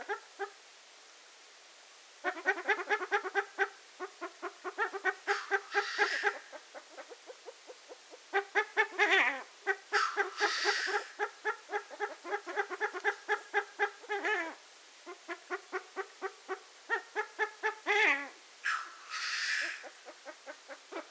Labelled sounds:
Black Grouse (Lyrurus tetrix)